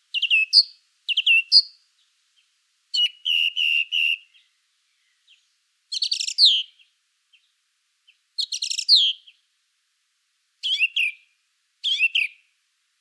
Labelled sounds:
Song Thrush (Turdus philomelos)
- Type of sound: song